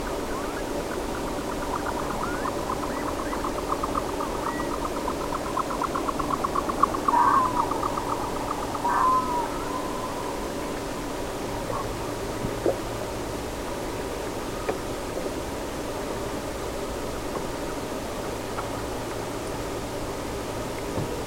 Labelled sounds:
Jack Snipe (Lymnocryptes minimus)
- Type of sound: song
- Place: Grystaviken, Enköping, Uppsala län, Sweden
- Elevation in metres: 0
- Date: 2022-04-28 02:58